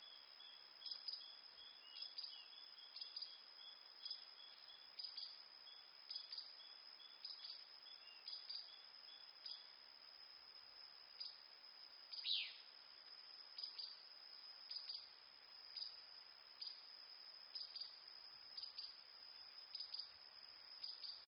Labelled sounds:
Lesser Violetear (Colibri cyanotus)